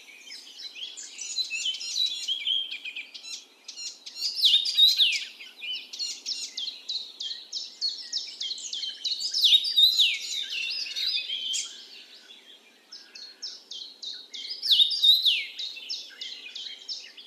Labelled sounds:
Common Rosefinch (Carpodacus erythrinus)
- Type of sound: song